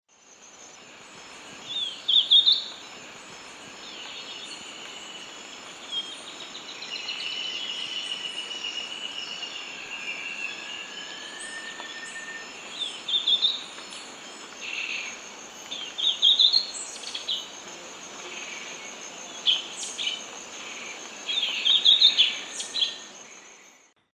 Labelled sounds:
Choco Tyrannulet (Zimmerius albigularis)
- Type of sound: dawn song
- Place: Esmeraldas: Playa de Oro, village and vicinity, Río Santiago, Ecuador
- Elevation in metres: 60
- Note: Moore et al. 2013: Bird Sounds of Ecuador DVD 3 or more birds